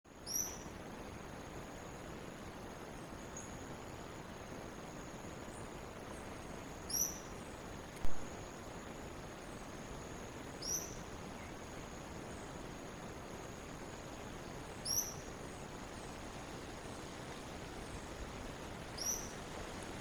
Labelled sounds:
Yellow-olive Flatbill (Tolmomyias sulphurescens)
- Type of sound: song
- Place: Frei Caneca, Pernambuco, Brazil
- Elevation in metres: 600
- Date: 2016-11-12 14:44